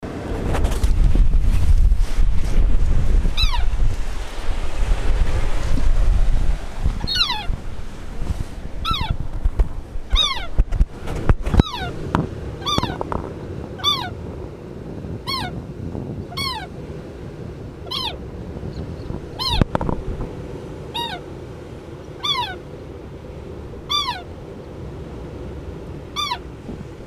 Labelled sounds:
Whiskered Auklet (Aethia pygmaea)
- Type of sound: call
- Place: Alaska, Aleutians West, Alaska, United States
- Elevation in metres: 1
- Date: 2016-08-05 13:00
- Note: Adult calling in nesting cavity